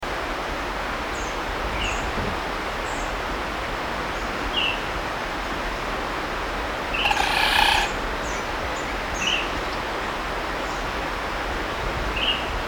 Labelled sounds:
African Broadbill (Smithornis capensis)
- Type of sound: display
- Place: Bwindi NP, Uganda
- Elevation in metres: 1800
- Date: 2009-08-09 12:00